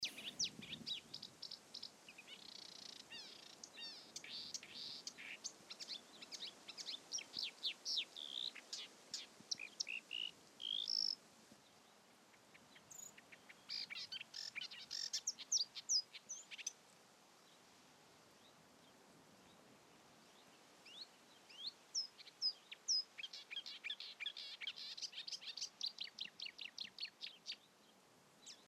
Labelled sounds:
Marsh Warbler (Acrocephalus palustris)
- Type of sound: song
- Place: Geuldal - Mechelen tot Epen, Netherlands
- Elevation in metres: 114
- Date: 2010-06-16 09:30
- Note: Same individual as XC56265